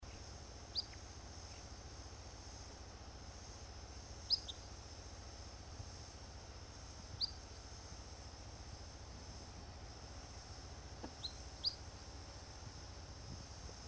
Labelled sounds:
Tropical Kingbird (Tyrannus melancholicus)
- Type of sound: call
- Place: Las Milpas, Orange Walk Dist., Belize
- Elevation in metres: 75
- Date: 1994-02-12
- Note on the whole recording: Natural calls at dawn